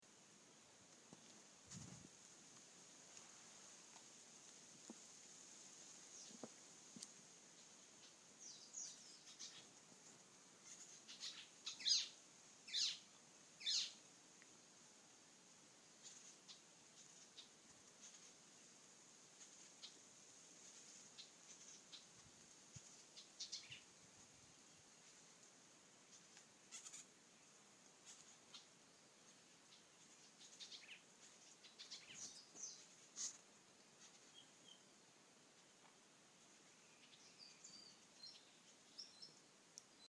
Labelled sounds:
Kauai Elepaio (Chasiempis sclateri)
- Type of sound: call
- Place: Alakai Swamp Trail, Kauai County, Hawaii, United States
- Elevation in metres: 1200
- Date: 2015-10-29 09:00
- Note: Probably about 20ft from me in understory. I'm not sure if there is what is considered a song mixed in here or not so I just labeled it 'call'